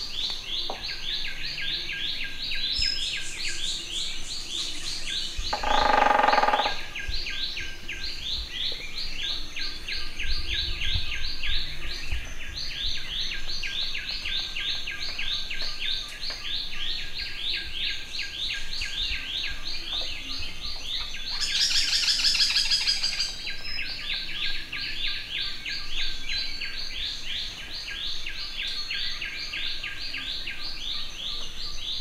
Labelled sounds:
Pale-headed Woodpecker (Gecinulus grantia)
- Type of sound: call, song
- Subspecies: indochinensis
- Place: Seima Biodiversity Conservation Area - trails behind HQ, Cambodia
- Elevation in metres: 140
- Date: 2012-03-20 06:10